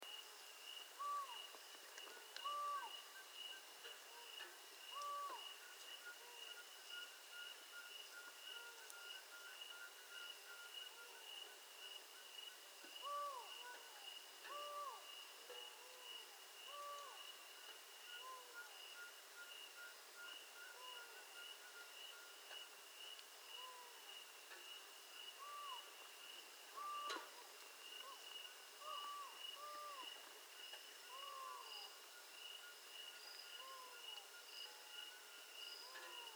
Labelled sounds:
Collared Forest Falcon (Micrastur semitorquatus)
- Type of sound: call
- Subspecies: naso
- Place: Panuco Road, Sinaloa, Mexico
- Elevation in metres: 600
- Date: 2019-04-22 06:03
- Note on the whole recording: not seen; two distant birds